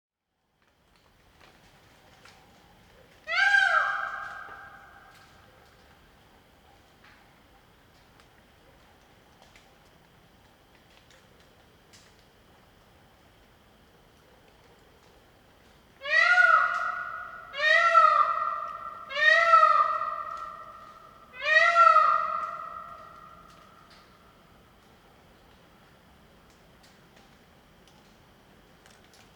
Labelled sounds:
Indian Peafowl (Pavo cristatus)
- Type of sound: song
- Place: Bardiya National Park, Bardiya, Lumbini Province, Nepal
- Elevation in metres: 170
- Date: 2023-02-26 02:30